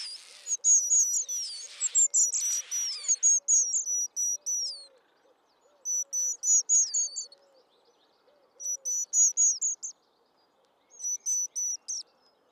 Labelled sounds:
Long-tailed Tit (Aegithalos caudatus)